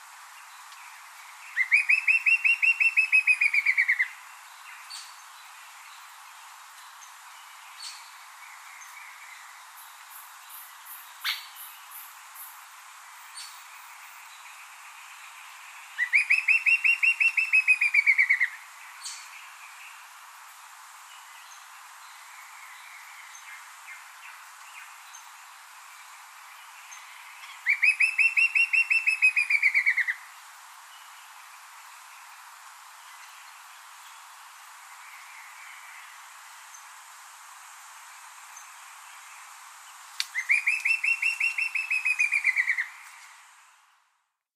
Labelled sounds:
Spot-breasted Antvireo (Dysithamnus stictothorax)
- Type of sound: song
- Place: Red Trail, Reserva Ecologica Guapiaçu, RJ, Brazil
- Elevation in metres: 900
- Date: 2015-11-29 08:25